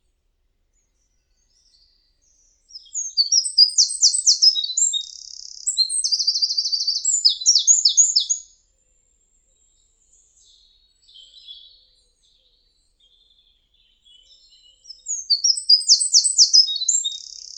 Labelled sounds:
Eurasian Wren (Troglodytes troglodytes)
- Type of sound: song